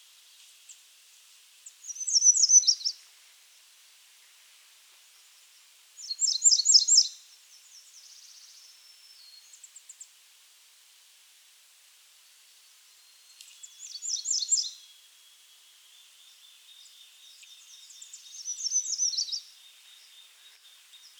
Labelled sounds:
American Redstart (Setophaga ruticilla)
- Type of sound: song